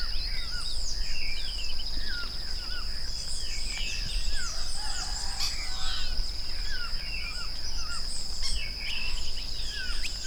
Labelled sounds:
Little Cuckoo (Coccycua minuta)
- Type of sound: song
- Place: Distrito Metropolitano de Quito, Pichincha, Parroquia Nanegalito, Nueva Granada, Hacienda Los Yumbos, Ecuador
- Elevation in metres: 1600
- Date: 2023-05-14 07:24